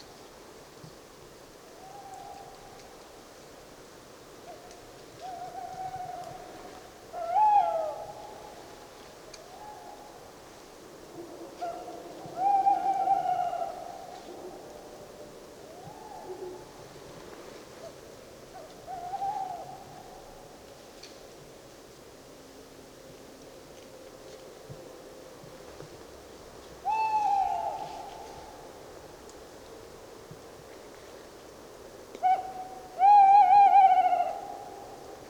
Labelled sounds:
Tawny Owl (Strix aluco)
- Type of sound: song